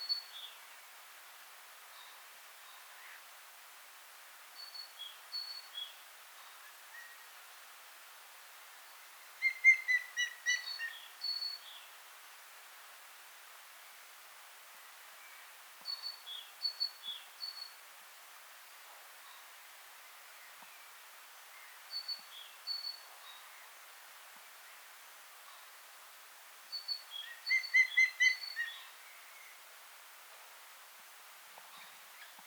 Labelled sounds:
Grey-headed Woodpecker (Picus canus)
- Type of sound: song